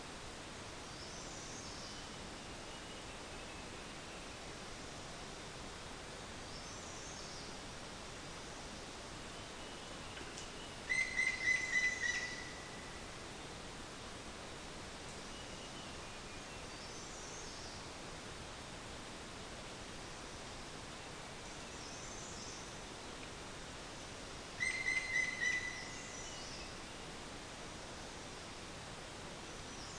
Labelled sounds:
Grey-headed Woodpecker (Picus canus)
- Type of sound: alarm call, call
- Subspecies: sanguiniceps
- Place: Wangdue Phodrang, Bhutan
- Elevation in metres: 1300
- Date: 2017-05-14 09:00
- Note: This recording came from a Static-Sensor placed at a site near Ada Lake, Lomtshokha, Tsirang, Bhutan (precise co-ords currently unavailable) Not Filtered A cuckoo sp?